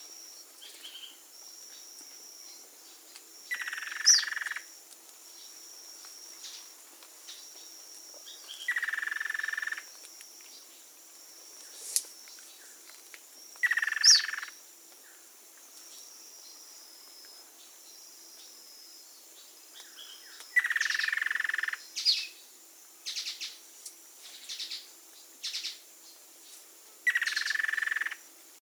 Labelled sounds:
Black-and-white Antbird (Myrmochanes hemileucus)
- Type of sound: song?